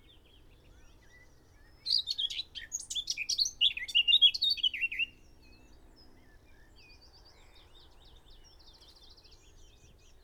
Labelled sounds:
Eurasian Blackcap (Sylvia atricapilla)
- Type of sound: song